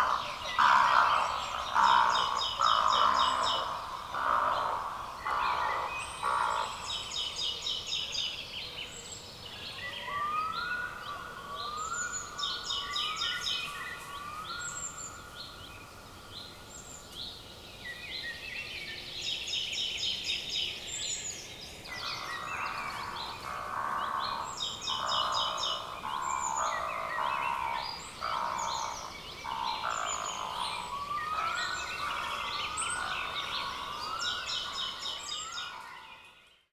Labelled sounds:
Black-throated Loon (Gavia arctica)
- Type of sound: dawn song, duet, nocturnal flight call, song, Wings
- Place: Smedjebacken Municipality, Dalarnas län, Sweden
- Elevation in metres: 100
- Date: 2023-06-07 05:30